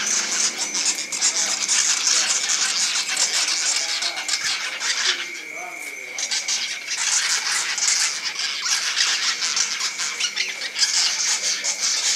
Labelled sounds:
Cave Swiftlet (Collocalia linchi)
- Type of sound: call